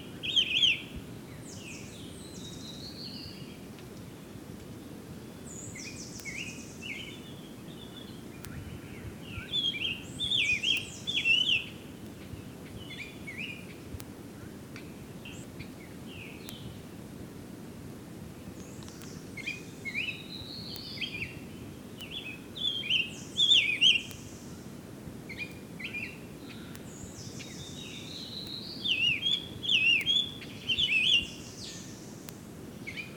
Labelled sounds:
Plumbeous-backed Thrush (Turdus reevei)
- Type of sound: song